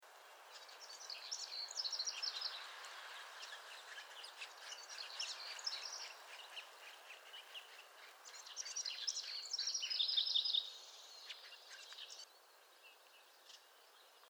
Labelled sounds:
Hepatic Tanager (Piranga hepatica)
- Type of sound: call
- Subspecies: hepatica
- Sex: female, male
- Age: adult
- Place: Onion Saddle, Chiricahua Mountains, Cochise County, Arizona, United States
- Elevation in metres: 2200
- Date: 2020-05-02 06:53
- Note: soft, steady calls of a pair in chasing flight through the woodland; audbile from about 0:04 to 0:12; something I don't get to record often (even this badly!)